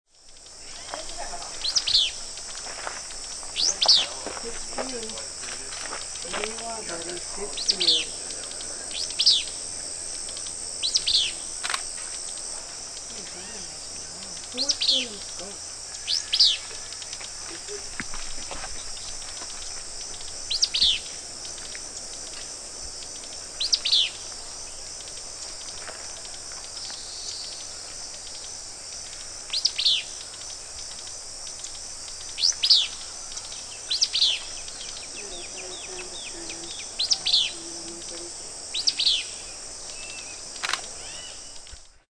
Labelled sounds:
Willow Flycatcher (Empidonax traillii)
- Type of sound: song
- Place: Crocodile Farm Road (San Blas), Mexico
- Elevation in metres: 20
- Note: bird singing in response to tape